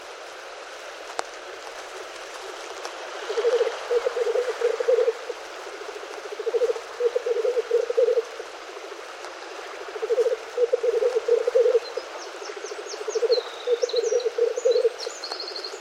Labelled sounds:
Black Grouse (Lyrurus tetrix)
- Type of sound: song
- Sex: male
- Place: Tromsø, Norway
- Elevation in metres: 120
- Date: 2014-04-21 06:45
- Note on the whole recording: Zoom H6 Telinga stereo - small parabola